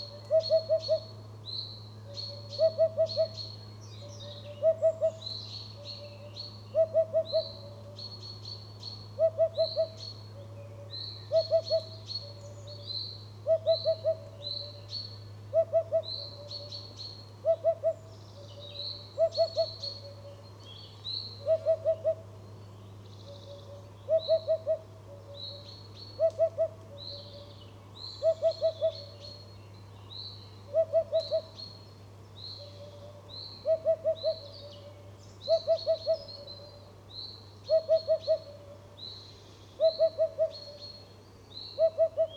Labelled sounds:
Eurasian Hoopoe (Upupa epops)
- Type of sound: song